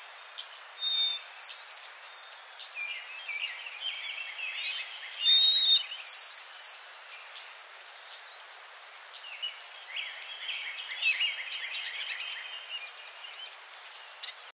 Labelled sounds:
Golden-winged Warbler (Vermivora chrysoptera)
- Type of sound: song